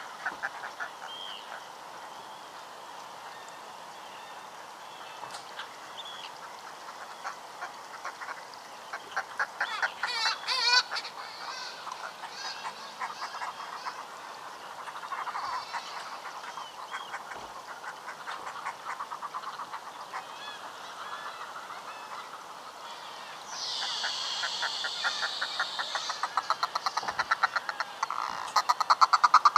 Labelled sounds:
Northern Fulmar (Fulmarus glacialis)
- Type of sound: call